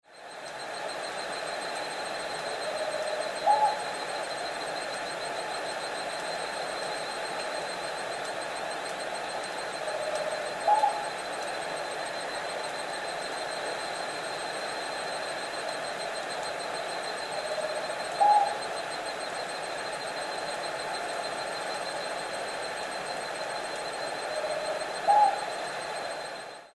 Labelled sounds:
Tropical Screech Owl (Megascops choliba)
- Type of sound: song
- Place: Hotel Azabache, Jardín, Antioquia, CO (5.594, -75.818), Colombia
- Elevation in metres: 1800
- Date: 2019-04-14 20:30